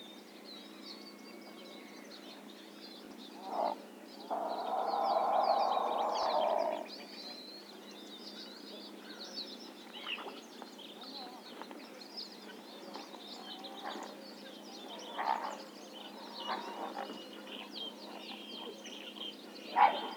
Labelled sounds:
Great Blue Heron (Ardea herodias)
- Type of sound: call